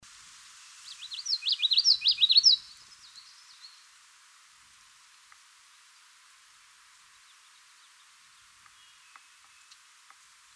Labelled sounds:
Common Yellowthroat (Geothlypis trichas)
- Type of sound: song
- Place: Turtle Marsh NWA, Iosco County, Michigan, United States
- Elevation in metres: 190
- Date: 2016-05-22 13:30